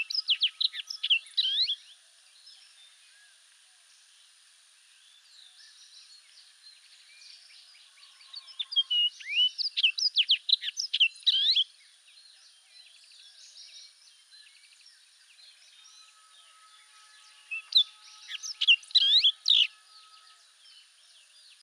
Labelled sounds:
Orchard Oriole (Icterus spurius)
- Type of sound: song